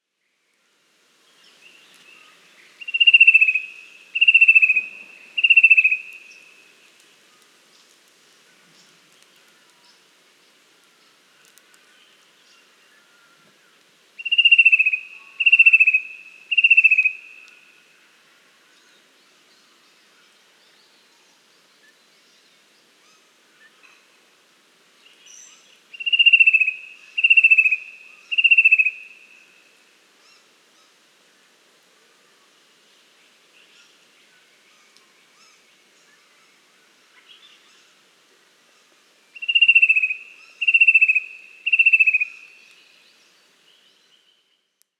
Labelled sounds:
Fan-tailed Cuckoo (Cacomantis flabelliformis)
- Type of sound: song
- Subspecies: flabelliformis
- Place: Tomingley Rd, Dryandra Woodland, Western Australia, Australia
- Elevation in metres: 340
- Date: 2017-07-25 08:00